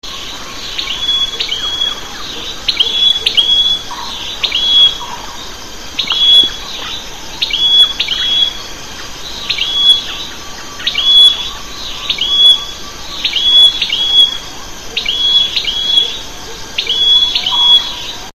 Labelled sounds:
Ashy Tailorbird (Orthotomus ruficeps)
- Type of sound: song
- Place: Pinang Jatus, Gunung Lumut Protection Forest, East Kalimantan, Borneo, Indonesia
- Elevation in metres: 75
- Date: 2005-02-08